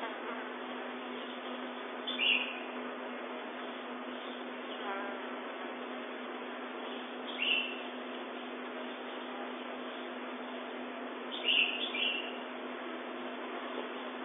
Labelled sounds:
Pink Pigeon (Nesoenas mayeri)
- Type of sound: song